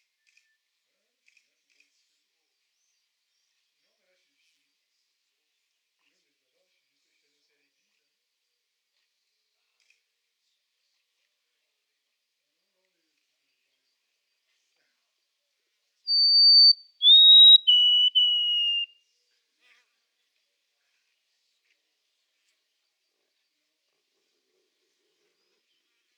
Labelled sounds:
White-throated Sparrow (Zonotrichia albicollis)
- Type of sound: song